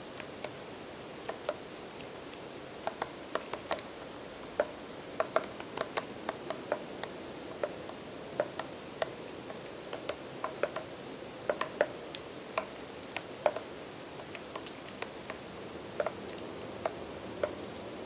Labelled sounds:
Eurasian Three-toed Woodpecker (Picoides tridactylus)
- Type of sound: wood knocking